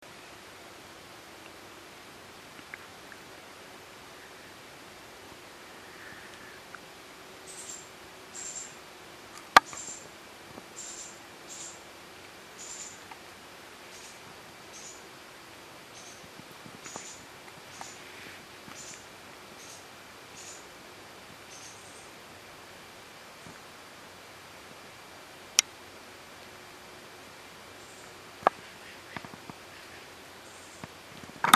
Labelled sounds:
Sharp-tailed Streamcreeper (Lochmias nematura)
- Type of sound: call
- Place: Borebi, São Paulo, Brazil
- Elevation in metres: 700
- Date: 2013-05-10 09:30